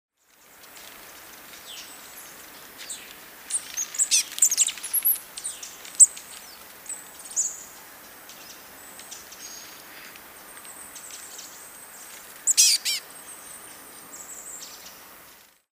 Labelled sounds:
Chestnut-backed Chickadee (Poecile rufescens)
- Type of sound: call
- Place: Patrick Point State Park, Humboldt County, California, United States
- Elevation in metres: 100
- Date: 2017-01-28 09:40